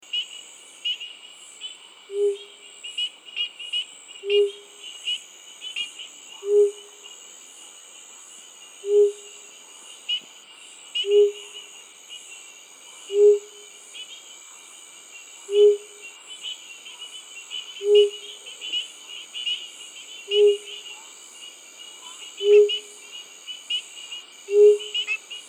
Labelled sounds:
Streaky-breasted Flufftail (Sarothrura boehmi)
- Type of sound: song
- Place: Kasanka National Park, Zambia
- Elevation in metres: 1200
- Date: 2020-03-10